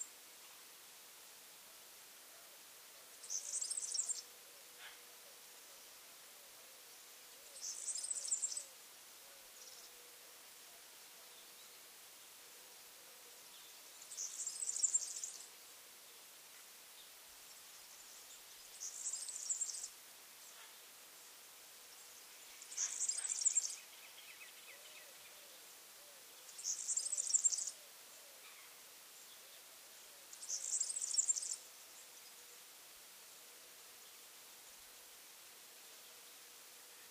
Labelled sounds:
European Serin (Serinus serinus)
- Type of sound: song